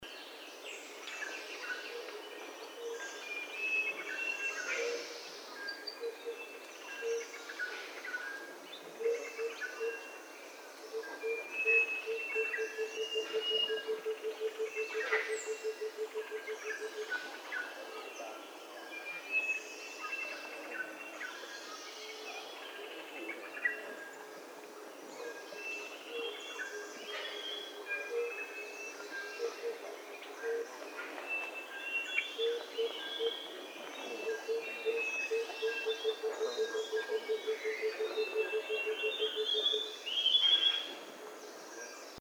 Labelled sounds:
Tambourine Dove (Turtur tympanistria)
- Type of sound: song
- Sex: male
- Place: Budongo Forest, Uganda
- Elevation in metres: 1100
- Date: 2015-03-14 08:30